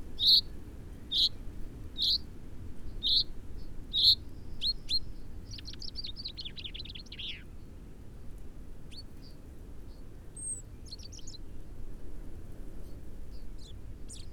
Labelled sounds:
Common Chaffinch (Fringilla coelebs)